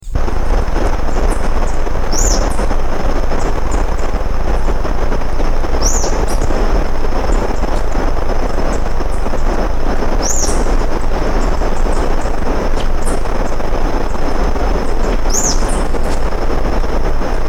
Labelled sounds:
White-fronted Tyrannulet (Phyllomyias zeledoni)
- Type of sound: call
- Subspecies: leucogonys
- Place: Mindo, Pichincha, Ecuador
- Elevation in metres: 1300
- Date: 2005-12-29 16:30